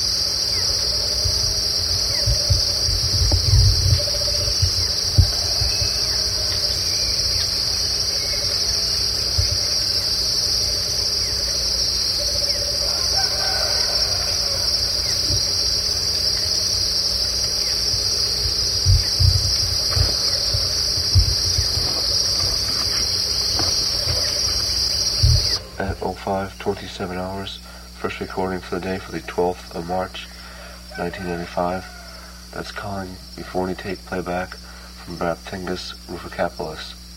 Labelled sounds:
Rufous-capped Motmot (Baryphthengus ruficapillus)
- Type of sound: song